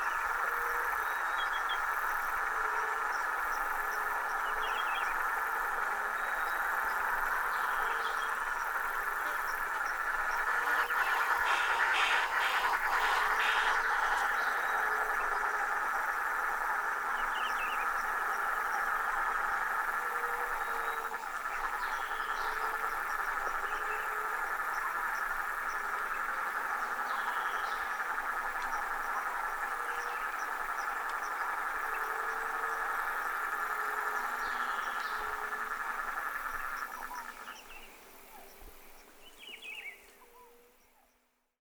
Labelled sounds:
Greater Ani (Crotophaga major)
- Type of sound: canto